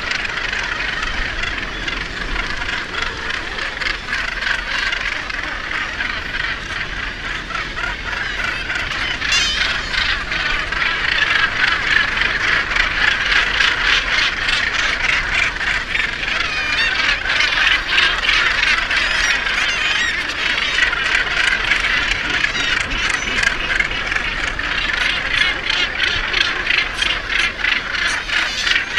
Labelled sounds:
Northern Gannet (Morus bassanus)